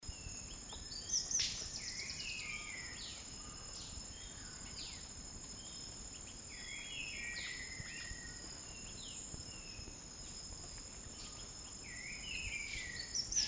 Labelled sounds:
Dot-winged Antwren (Microrhopias quixensis)
- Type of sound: call, song
- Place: 17km NW Pedro Vicente Maldonado, Pichincha, Ecuador
- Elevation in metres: 370
- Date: 1997-07-16 06:55